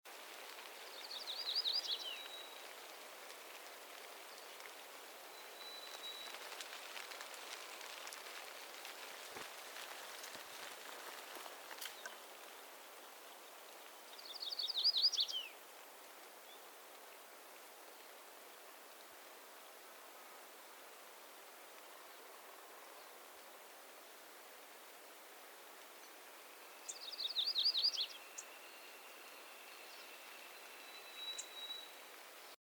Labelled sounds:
Audubon's Warbler (Setophaga auduboni)
- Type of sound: song
- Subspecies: auduboni
- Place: Observatorio area, Sierra San Pedro Martir, Baja California, Mexico
- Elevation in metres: 2400
- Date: 2001-06-15